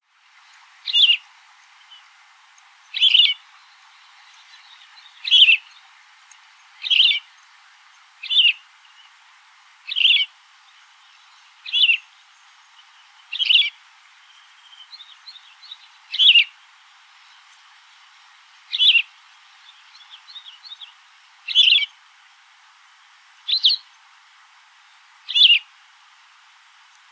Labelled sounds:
Cassin's Finch (Haemorhous cassinii)
- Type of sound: Call
- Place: Goshen, Bingham County, Idaho, United States
- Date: 2011-05-14 13:09